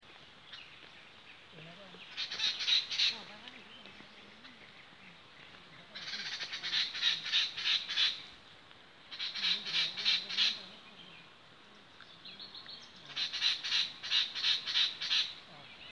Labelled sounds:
Hinde's Babbler (Turdoides hindei)
- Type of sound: call
- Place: Mikinduri West (near Mikinduri), Tigania Central, Meru County, Kenya
- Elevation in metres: 1300
- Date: 2023-03-08 12:30
- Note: In low scrub (with Lantana) nest to riparian growth along watercourse. Moved up to 5m high in tangled creepers but otherwise low to ground. Group of 3+ birds